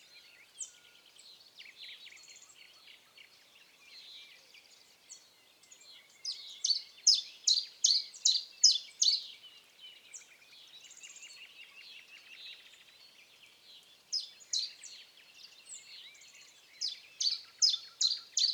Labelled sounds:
Common Chiffchaff (Phylloscopus collybita)
- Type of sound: song